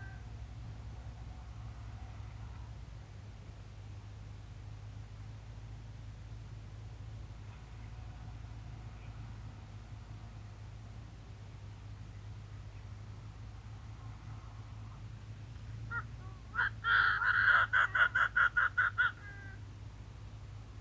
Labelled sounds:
Slender-billed Gull (Chroicocephalus genei)
- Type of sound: call